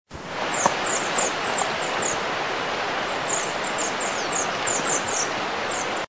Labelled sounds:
Blue Dacnis (Dacnis cayana)
- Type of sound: song
- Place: Pernambuco, Igarassu, Usina São José, Brazil
- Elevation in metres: 4
- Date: 2005-10-10